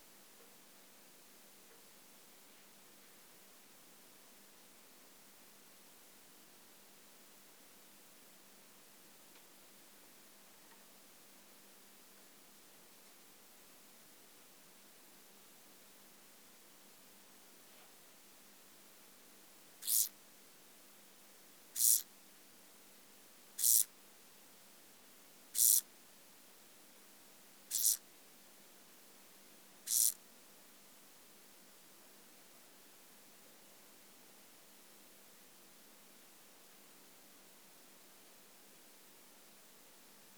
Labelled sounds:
Field Grasshopper (Chorthippus brunneus)
- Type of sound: calling song